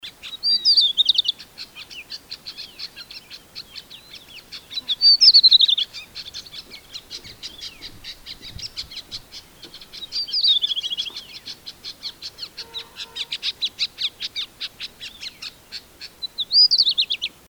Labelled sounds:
Grey Bush Chat (Saxicola ferreus)
- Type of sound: song
- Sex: male
- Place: ramghrh out skirt, India
- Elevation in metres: 2200
- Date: 2013-05-15 11:30